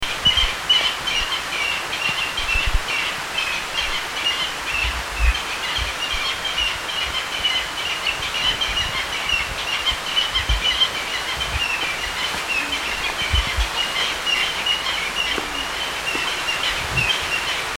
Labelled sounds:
Barred Rail (Hypotaenidia torquata)
- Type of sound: call
- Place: Babuyan Claro, Babuyan Islands, Philippines
- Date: 2004-01-04
- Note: birds calling